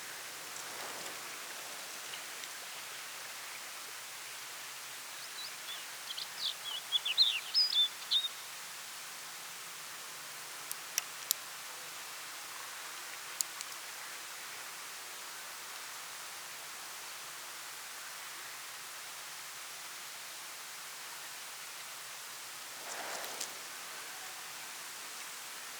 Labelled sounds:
Thekla's Lark (Galerida theklae)
- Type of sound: imitation, song, imitations
- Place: Port-Vendres, Pyrénées-Orientales, Occitanie, France
- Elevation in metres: 50
- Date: 2018-05-20 06:30